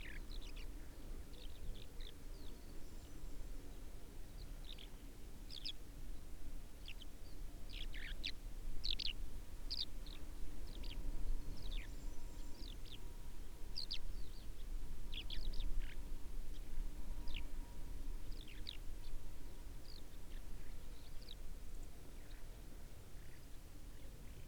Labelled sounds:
Eurasian Skylark (Alauda arvensis)
- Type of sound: flight call
- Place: Ryedale District (near Helperthorpe), North Yorkshire, England, United Kingdom
- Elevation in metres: 110
- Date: 2014-07-04 06:15
- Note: Skylark flight call ... not filtered ... parabolic